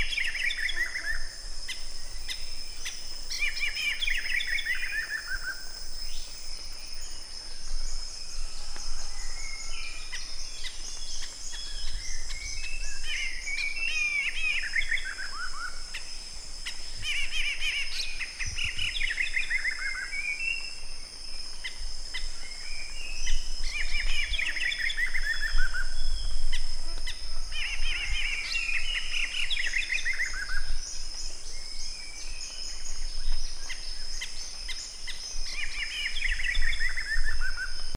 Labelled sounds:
Northern Golden Bulbul (Hypsipetes longirostris)
- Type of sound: song